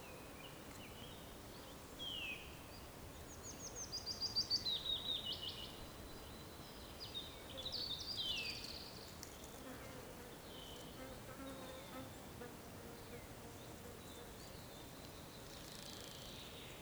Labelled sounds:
Willow Warbler (Phylloscopus trochilus)
- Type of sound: song